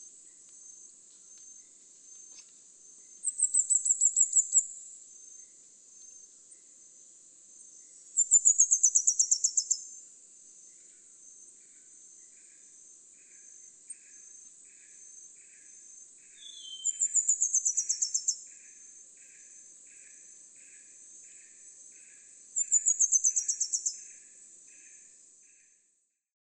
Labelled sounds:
Orange-bellied Flowerpecker (Dicaeum trigonostigma)
- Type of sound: song